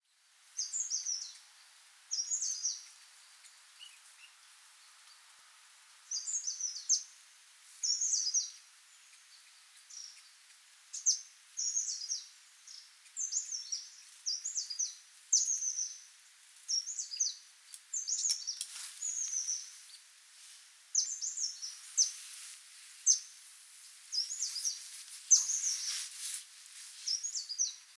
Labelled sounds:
Ashy-throated Warbler (Phylloscopus maculipennis)
- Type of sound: subsong
- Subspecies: maculipennis
- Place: Doi Inthanon National Park, Summit, Thailand
- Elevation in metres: 2500
- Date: 2022-01-28 07:00